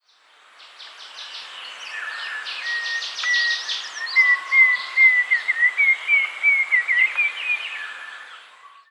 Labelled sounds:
Plaintive Cuckoo (Cacomantis merulinus)
- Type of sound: song
- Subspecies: querulus
- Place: Doi Lang West Slope, Doi Pha Hom Pok National Park, Fang, Chiang Mai, Thailand
- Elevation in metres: 1700
- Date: 2019-02-24 09:02